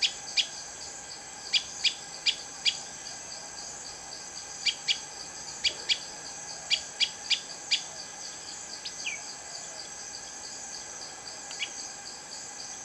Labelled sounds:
Common Tailorbird (Orthotomus sutorius)
- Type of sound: alarm call